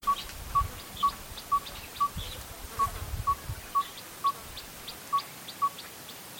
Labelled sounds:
Yellow-rumped Tinkerbird (Pogoniulus bilineatus)
- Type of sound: song
- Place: Allada, Atlantique, Benin
- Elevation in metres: 100
- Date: 2019-07-15 13:00